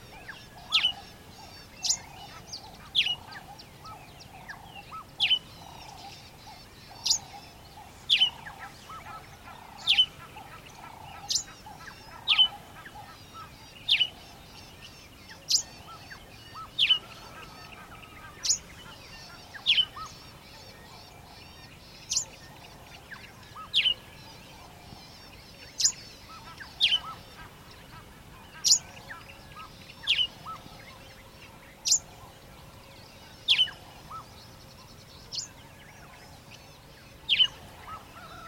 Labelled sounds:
Kenya Sparrow (Passer rufocinctus)
- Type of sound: song
- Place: Rift Valley Resort, Lake Naivasha, Kenya
- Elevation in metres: 2100
- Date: 2014-12-09 07:30